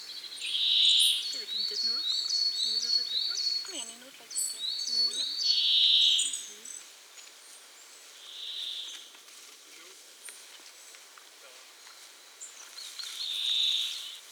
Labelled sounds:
Dark-sided Flycatcher (Muscicapa sibirica)
- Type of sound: call